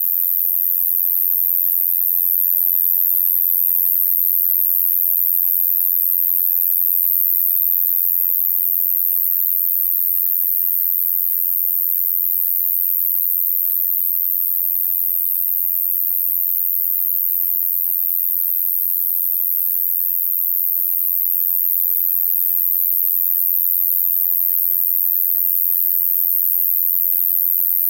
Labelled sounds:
Large Conehead (Ruspolia nitidula)
- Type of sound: calling song
- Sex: male
- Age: adult
- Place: San Pietro in Casale, Città Metropolitana di Bologna, Emilia-Romagna, Italy
- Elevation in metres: 10
- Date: 2006-09-10 22:00